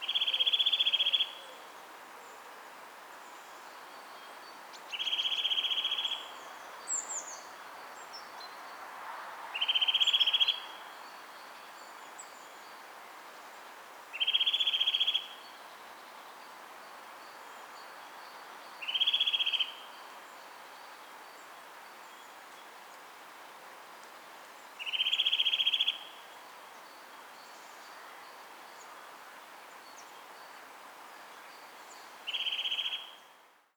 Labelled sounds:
Eurasian Nuthatch (Sitta europaea)
- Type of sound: song